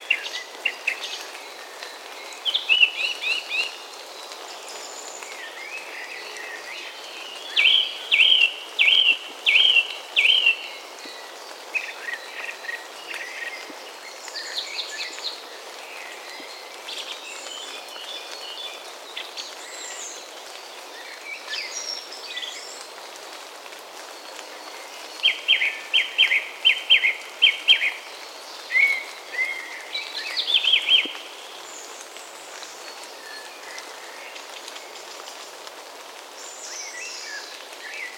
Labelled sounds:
Song Thrush (Turdus philomelos)
- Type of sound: song
- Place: Augsburg, Siebentischwald, south-west Schiessplatzheide, Germany
- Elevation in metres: 500
- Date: 2014-05-15 07:00